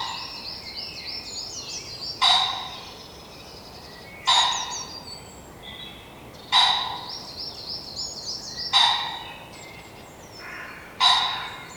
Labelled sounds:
Common Pheasant (Phasianus colchicus)
- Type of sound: call